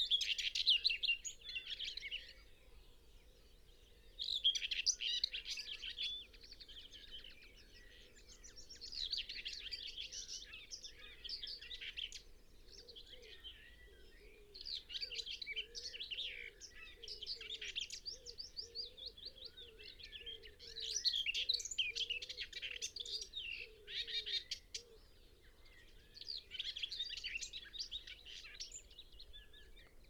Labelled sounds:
Common Whitethroat (Curruca communis)
- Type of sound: song